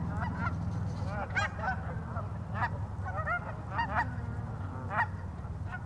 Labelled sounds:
Cackling Goose (Branta hutchinsii)
- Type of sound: call
- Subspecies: hutchinsii
- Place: Loveland, Larimer County, Colorado, United States
- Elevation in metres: 1500
- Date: 2016-03-13 12:00
- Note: Suburban park (North Lake Park). Sounds from a few birds in a resting flock of about 100 wintering Cackling Geese